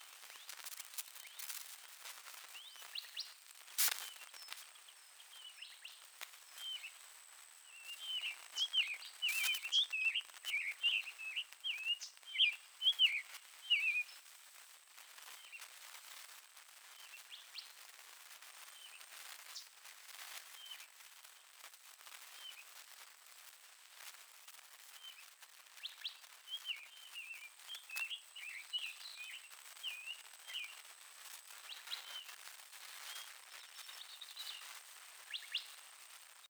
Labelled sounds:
Curve-billed Thrasher (Toxostoma curvirostre)
- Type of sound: call